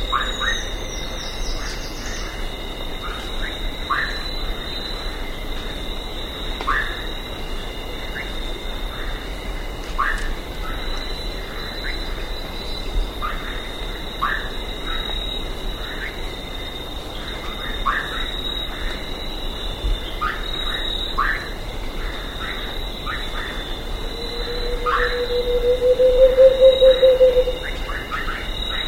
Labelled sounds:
Scaled Antpitta (Grallaria guatimalensis)
- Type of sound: song